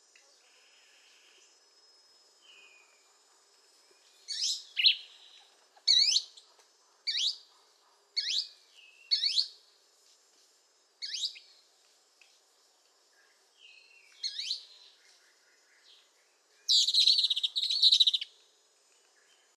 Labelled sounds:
Thick-billed Kingbird (Tyrannus crassirostris)
- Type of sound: call